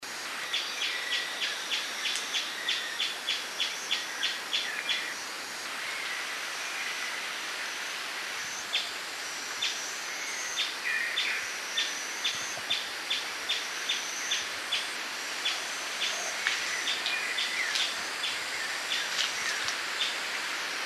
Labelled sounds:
Sombre Hummingbird (Eupetomena cirrochloris)
- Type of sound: call
- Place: Fazenda Riachão da Serra, Branquinha, Alagoas, Brazil
- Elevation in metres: 510
- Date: 2004-03-18 16:30
- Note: DCB 469-22